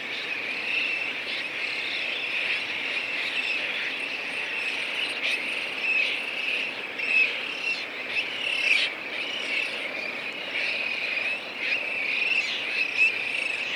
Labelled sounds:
Cassin's Auklet (Ptychoramphus aleuticus)
- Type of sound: song